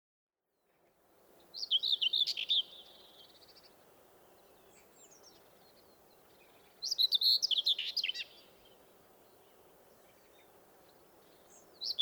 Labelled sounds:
Common Whitethroat (Curruca communis)
- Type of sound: song
- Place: Jessnes, Ringsaker, Hedmark, Norway
- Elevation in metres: 130
- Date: 2016-07-04 08:00